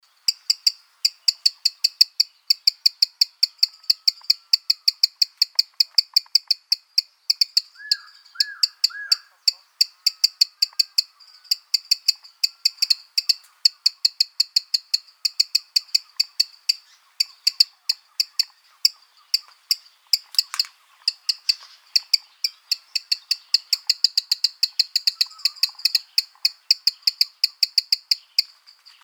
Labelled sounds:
Subdesert Brush Warbler (Nesillas lantzii)
- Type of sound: call
- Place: Berenty Private Reserve, spiny forest, Madagascar
- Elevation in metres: 120
- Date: 2012-11-06